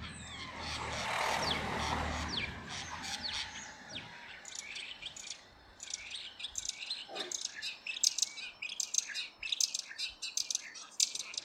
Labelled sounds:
Common Starling (Sturnus vulgaris)
- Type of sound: song